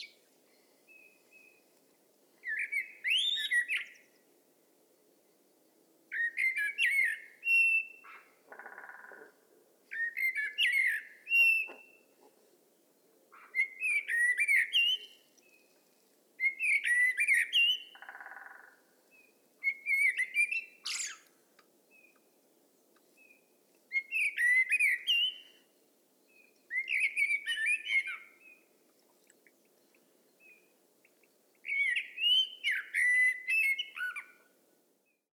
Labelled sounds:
Common Blackbird (Turdus merula)
- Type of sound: song